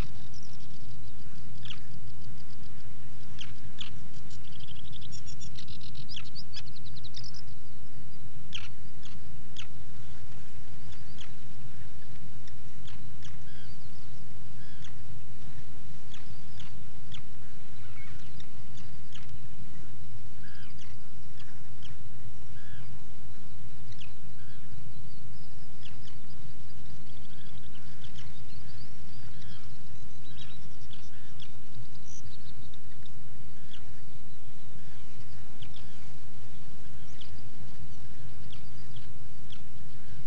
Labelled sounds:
Roseate Tern (Sterna dougallii)
- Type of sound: flight call